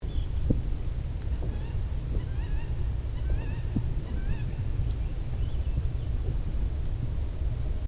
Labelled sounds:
American Coot (Fulica americana)
- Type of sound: call
- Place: Wood Buffalo (near Fort McMurray), Division No. 16, Alberta, Canada
- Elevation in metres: 260
- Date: 2015-06-24 23:00
- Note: Between seconds 1-5, sounds like a Tundra Swan?